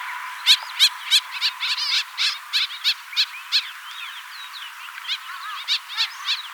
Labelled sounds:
Ashy Woodswallow (Artamus fuscus)
- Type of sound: flight call
- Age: adult
- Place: fields near Bhalukpong, India
- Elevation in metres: 130
- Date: 2024-02-15 09:00